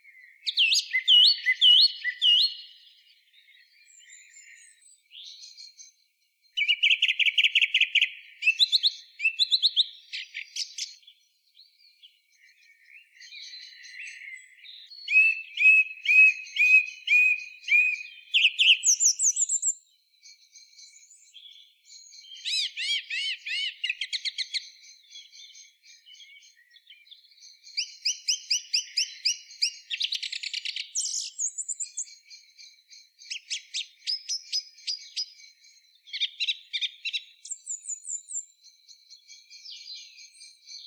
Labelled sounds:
Song Thrush (Turdus philomelos)
- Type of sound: song